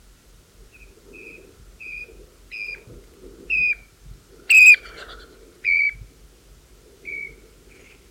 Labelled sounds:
Eurasian Dotterel (Charadrius morinellus)
- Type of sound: flight call, nocturnal flight call
- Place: Hyères, Var, Provence-Alpes-Côte d'Azur, France
- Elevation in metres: 0
- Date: 2020-04-09 22:35